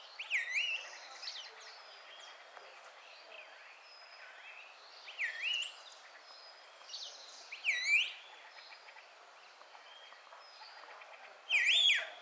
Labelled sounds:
Tristram's Starling (Onychognathus tristramii)
- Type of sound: call
- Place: Wadi Darbat, Dhofar Governorate, Oman
- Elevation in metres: 200
- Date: 2021-11-07 13:00